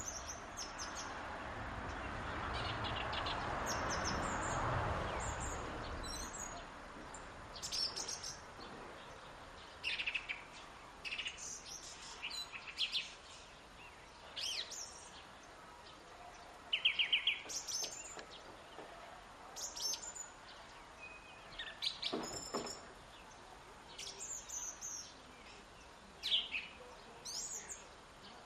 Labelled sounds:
Song Thrush (Turdus philomelos)
- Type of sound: song